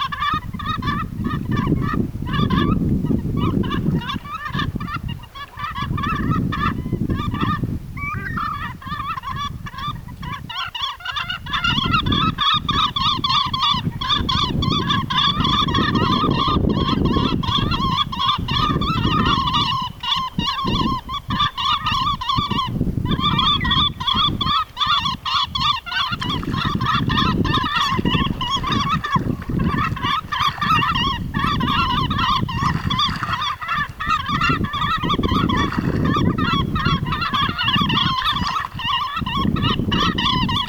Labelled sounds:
Hooded Grebe (Podiceps gallardoi)
- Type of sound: call